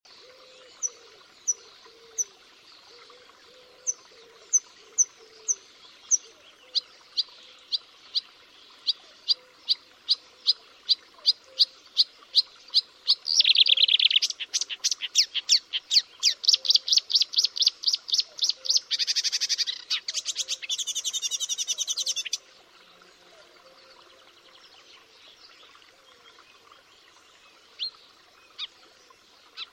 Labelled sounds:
Marsh Warbler (Acrocephalus palustris)
- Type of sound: Song
- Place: Binneberg, Östen Västergötland, Sweden
- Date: 2011-06-08 04:52